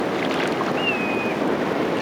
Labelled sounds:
Grey Plover (Pluvialis squatarola)
- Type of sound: alarm call
- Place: Akshi, Raigad, Maharashtra, India
- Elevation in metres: 10
- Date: 2014-03-23 11:30